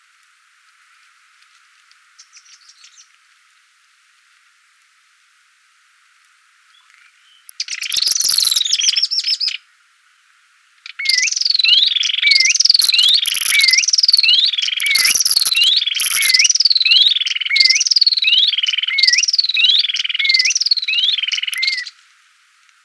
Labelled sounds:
Hunter's Cisticola (Cisticola hunteri)
- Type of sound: duet, song
- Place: Aberdare National Park Mutubio Gate, Nyeri County, Kenya
- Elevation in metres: 3200
- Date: 2022-04-11 11:30
- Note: duet of a pair sitting close to each other on top of a bush, one bird doing the clear whistles, the other the background "sound carpet". Recording unfortunately in parts in overdrive because of wind noise otherwise filtered out